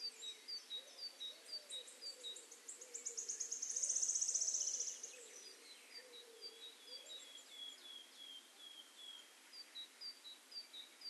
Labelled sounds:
Greater Spotted Eagle (Clanga clanga)
- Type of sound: call